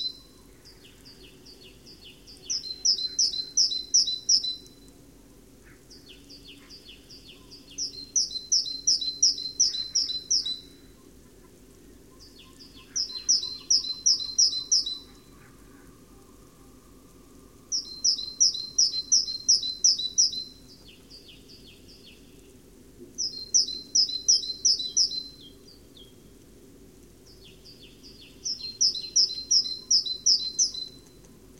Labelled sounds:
Great Tit (Parus major)
- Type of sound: song